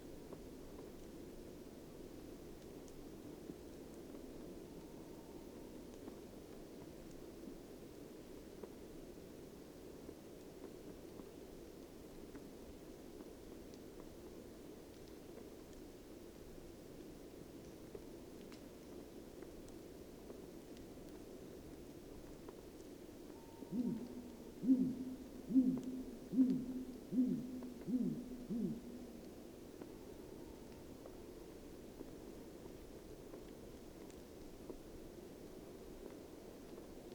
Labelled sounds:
Great Grey Owl (Strix nebulosa)
- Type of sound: song